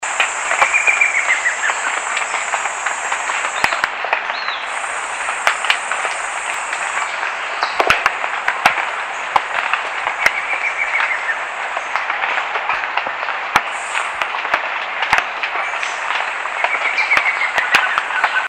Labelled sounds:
Todd's Antwren (Herpsilochmus stictocephalus)
- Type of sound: song
- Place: Rio Grande, Sierra de Imataca, Bolívar, Venezuela
- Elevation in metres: 280
- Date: 2002-05-08 12:00